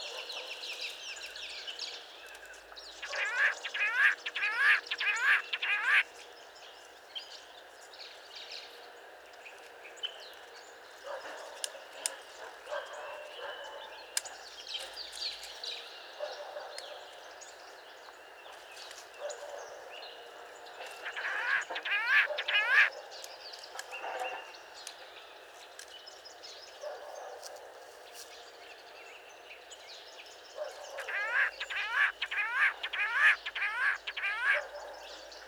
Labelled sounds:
Boucard's Wren (Campylorhynchus jocosus)
- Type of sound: call